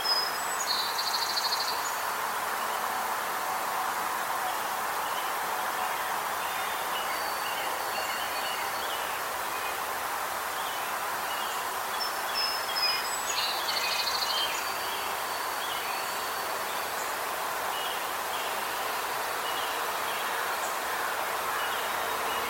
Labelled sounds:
Song Sparrow (Melospiza melodia)
- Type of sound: song